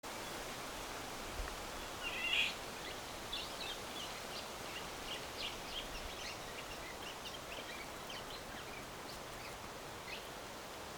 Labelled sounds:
Eurasian Golden Oriole (Oriolus oriolus)
- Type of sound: alarm call, subsong, quiet subsong
- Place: Shemalakovo, Yalchiksky District, Chuvashia Republic, Russian Federation
- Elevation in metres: 100
- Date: 2022-06-26 13:00